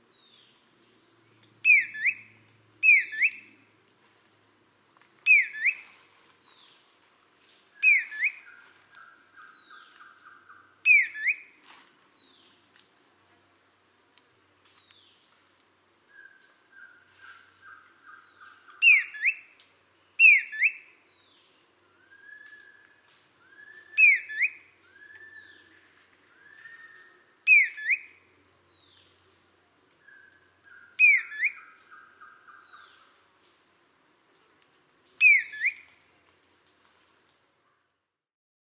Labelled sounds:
Varzea Schiffornis (Schiffornis major)
- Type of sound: song